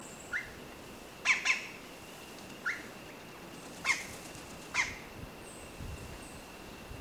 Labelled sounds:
Russet-backed Oropendola (Psarocolius angustifrons)
- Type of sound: call
- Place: Yacambu NP, Lara, Venezuela
- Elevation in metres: 1300
- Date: 1992-06-21
- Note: ID certainty 100%. (Archiv. tape 3 side A track 10 seq. A)